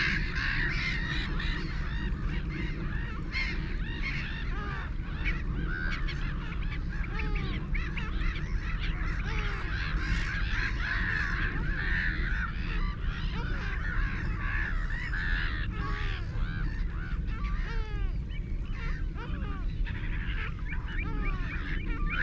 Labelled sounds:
Black-headed Gull (Chroicocephalus ridibundus)
- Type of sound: call